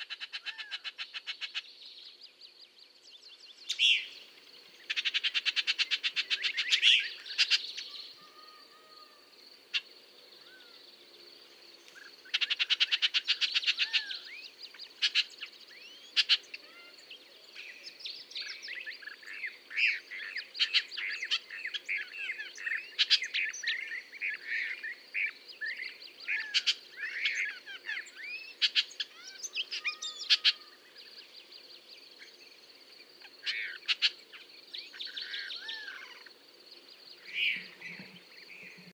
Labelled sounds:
Bullock's Oriole (Icterus bullockii)